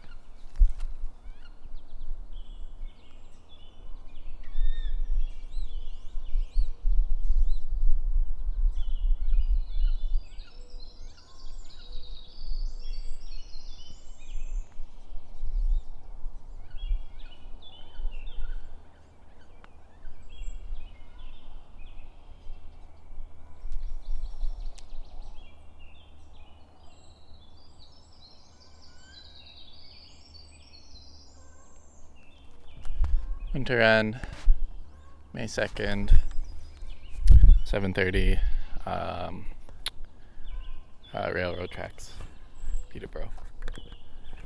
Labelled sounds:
Winter Wren (Troglodytes hiemalis)
- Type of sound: song